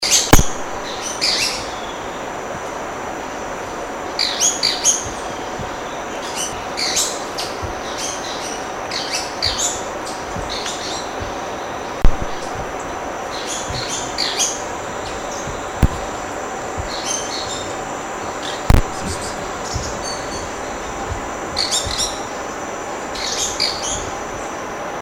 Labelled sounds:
Crested Ant Tanager (Habia cristata)
- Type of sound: song
- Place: Parque Natural Tatama, Colombia
- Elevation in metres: 2400
- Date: 2013-03-26 10:00